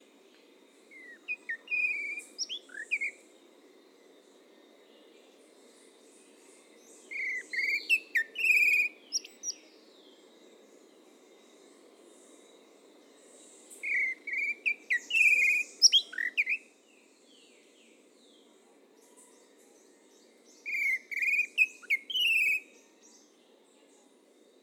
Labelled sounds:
Grey Trembler (Cinclocerthia gutturalis)
- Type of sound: song
- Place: Balata, Gros Islet, St Lucia
- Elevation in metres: 40
- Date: 2005-07-13 06:30